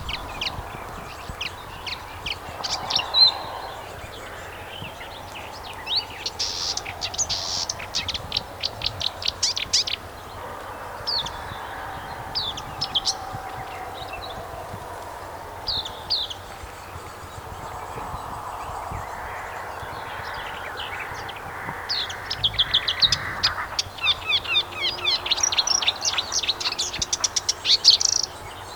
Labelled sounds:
Marsh Warbler (Acrocephalus palustris)
- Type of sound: song
- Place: Gedser, Kroghage, Denmark
- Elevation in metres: 2
- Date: 2014-06-25 06:52